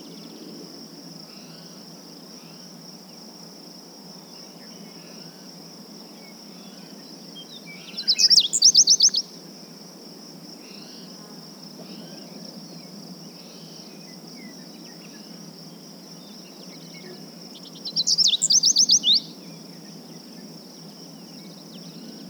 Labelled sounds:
Lazuli Bunting (Passerina amoena)
- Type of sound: song